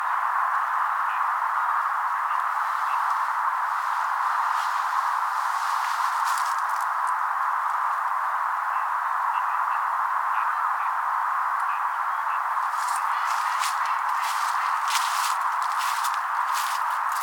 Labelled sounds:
Gadwall (Mareca strepera)
- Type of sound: Quack, call
- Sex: male
- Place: Ernest Oros Nature Preserve, Avenel, New Jersey, United States
- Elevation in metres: 0
- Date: 2019-12-13 10:00